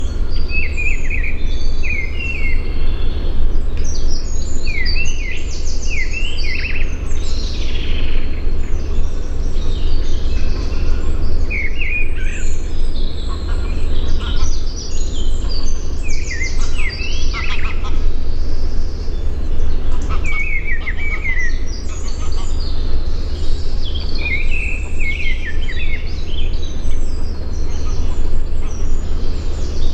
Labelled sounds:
Mistle Thrush (Turdus viscivorus)
- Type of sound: song
- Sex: male
- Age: adult
- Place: Great Britain (near Trimpley), Worcestershire, England, United Kingdom
- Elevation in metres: 60
- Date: 2024-02-03 08:30